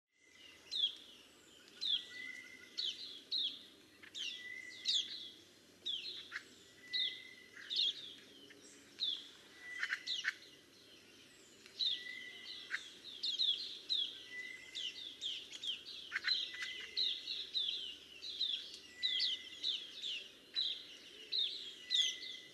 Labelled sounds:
Cape White-eye (Zosterops virens)
- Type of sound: call
- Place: Dlinza Forest Nature Reserve, Kwazulu-Natal, South Africa
- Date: 2014-11-01 08:00